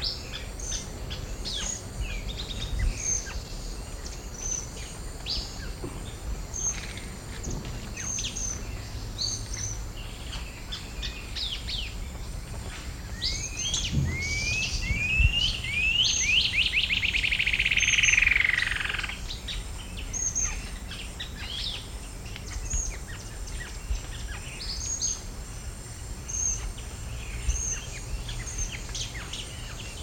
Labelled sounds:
Cinereous Antshrike (Thamnomanes caesius)
- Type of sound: song